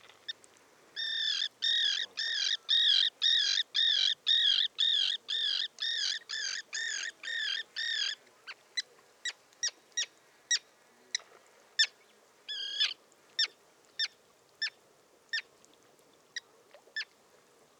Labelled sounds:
Common Tern (Sterna hirundo)
- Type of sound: alarm call, call, flight call
- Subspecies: minussensis
- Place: Durgun, Khovd, Mongolia
- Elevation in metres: 1200
- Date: 2022-09-03 09:00